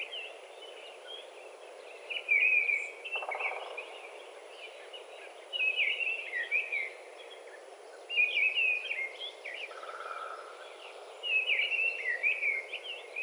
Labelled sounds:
Mistle Thrush (Turdus viscivorus)
- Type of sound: song